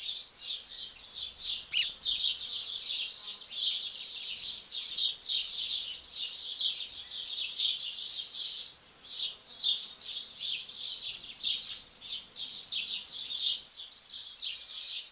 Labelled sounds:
House Sparrow (Passer domesticus)